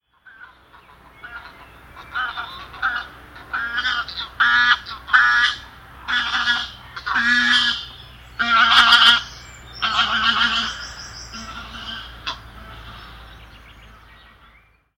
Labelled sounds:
Greylag Goose (Anser anser)
- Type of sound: call, flight call
- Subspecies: anser
- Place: Hepacher Ried, Raderach FN, Bodenseekreis, Baden-Wurttemberg, Germany
- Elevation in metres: 440
- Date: 2018-05-01 10:30